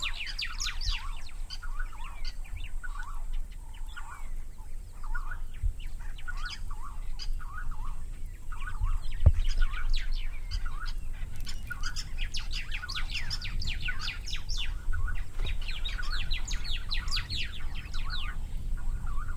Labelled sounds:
Levaillant's Cuckoo (Clamator levaillantii)
- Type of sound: call